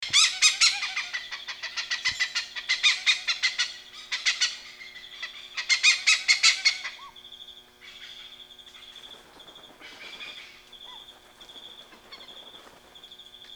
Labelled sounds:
Oriental Pied Hornbill (Anthracoceros albirostris)
- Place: Prey Srorng Community Forest, Oddar Meanchey Province, Cambodia
- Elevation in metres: 60
- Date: 2010-11-18 11:00